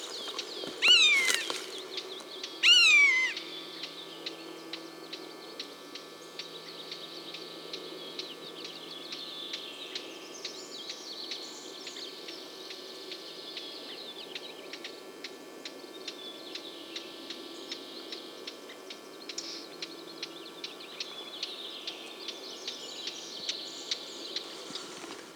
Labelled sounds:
Siberian Jay (Perisoreus infaustus)
- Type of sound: call
- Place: Slyudyansky District, Irkutskaya oblast, Russian Federation
- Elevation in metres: 500
- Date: 2019-06-27 05:00